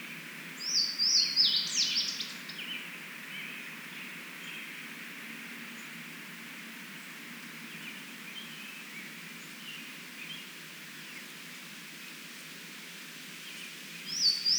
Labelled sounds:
Louisiana Waterthrush (Parkesia motacilla)